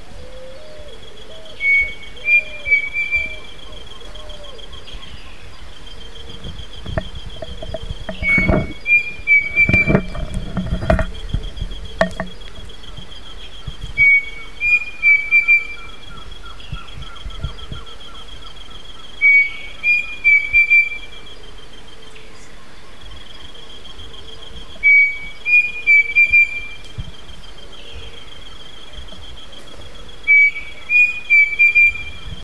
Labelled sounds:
Pavonine Cuckoo (Dromococcyx pavoninus)
- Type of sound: song